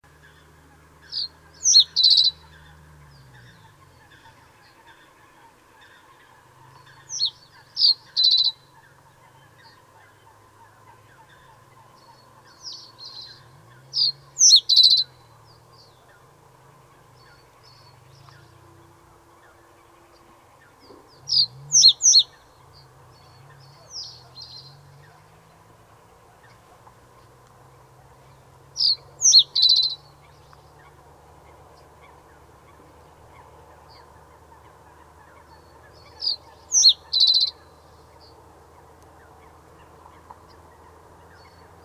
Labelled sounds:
Common Reed Bunting (Emberiza schoeniclus)
- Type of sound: song
- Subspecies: schoeniclus
- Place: Gmina Puchaczów (near Nadrybie-Wieś), łęczyński, lubelskie, Poland
- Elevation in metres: 170
- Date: 2015-03-21 17:40